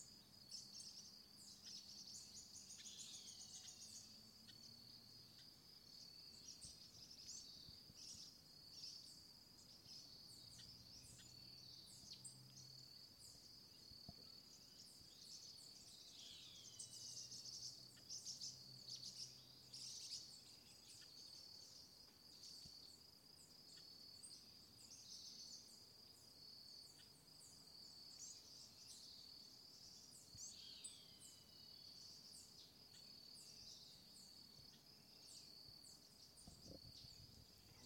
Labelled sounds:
Flame-crested Tanager (Loriotus cristatus)
- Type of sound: call